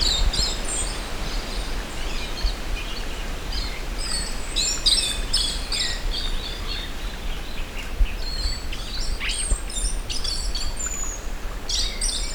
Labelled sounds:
Blacksmith Thrush (Turdus subalaris)
- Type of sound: song